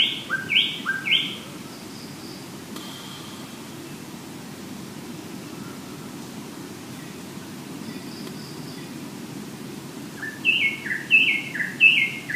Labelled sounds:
Greater Racket-tailed Drongo (Dicrurus paradiseus)
- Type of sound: imitation, song
- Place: Mai Gnam Beach, Surin Islands, Thailand
- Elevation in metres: 20
- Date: 2016-02-24 05:06
- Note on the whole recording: Recorded with iPhone 4s. Song bout in pre-dawn darkness coming from trees in large campsite. Possibly same individual as in XC372567. Mimicry of Common Tailorbird. Signal amplified significantly